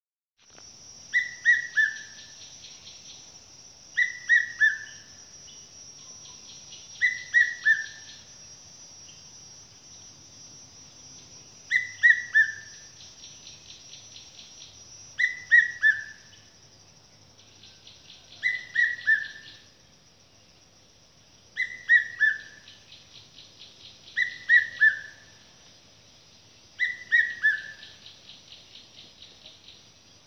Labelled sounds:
Red-chested Cuckoo (Cuculus solitarius)
- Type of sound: song
- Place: Bujumba, Butula, Busia County, Kenya
- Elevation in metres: 1300
- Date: 2020-03-02 13:30